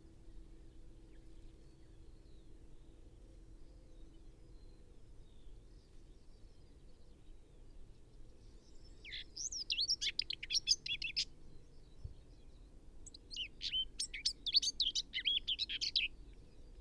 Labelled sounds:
Common Whitethroat (Curruca communis)